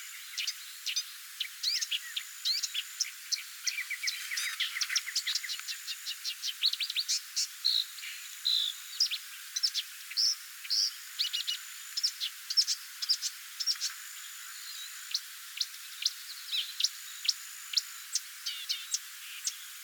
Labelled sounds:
Marsh Warbler (Acrocephalus palustris)
- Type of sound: song